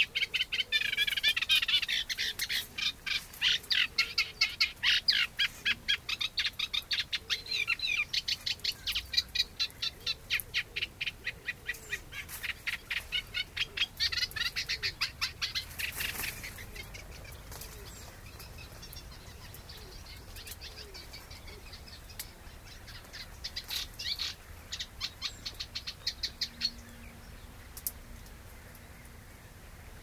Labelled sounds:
Eurasian Reed Warbler (Acrocephalus scirpaceus)
- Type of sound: song